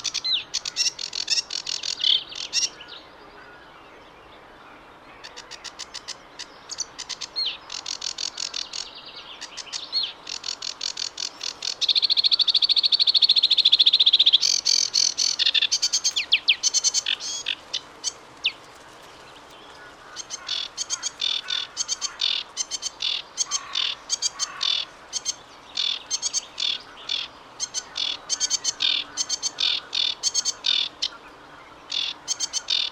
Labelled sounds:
Sedge Warbler (Acrocephalus schoenobaenus)